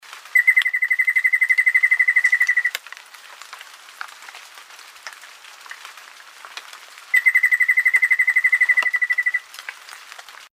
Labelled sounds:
Chestnut Antpitta (Grallaria blakei)
- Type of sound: song
- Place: ECOAN Lodge, Abra Patricia, Peru
- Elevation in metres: 2300
- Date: 2010-12-29
- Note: rain noise